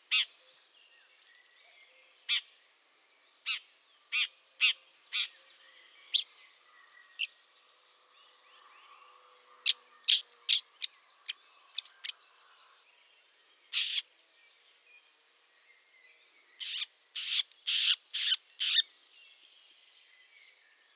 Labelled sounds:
Red-backed Shrike (Lanius collurio)